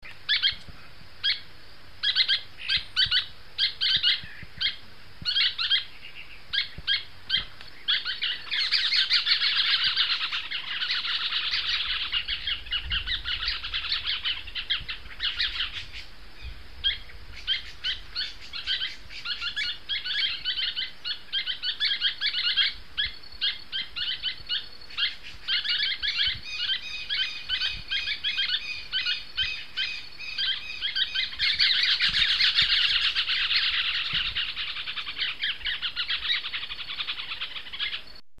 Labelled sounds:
Rusty-backed Spinetail (Cranioleuca vulpina)
- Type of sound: call, song, songs
- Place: Tibagi river edge, Londrina - PR, Brazil
- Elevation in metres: 600
- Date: 2010-05-07 8:40